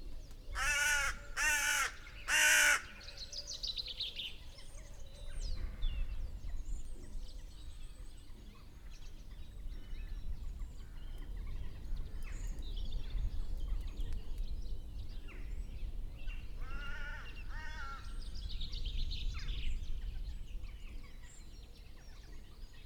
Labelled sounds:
Carrion Crow (Corvus corone)